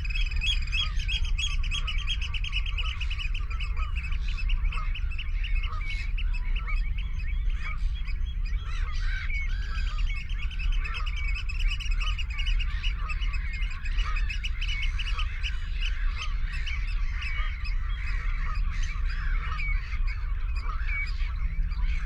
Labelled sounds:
Black-headed Gull (Chroicocephalus ridibundus)
- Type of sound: call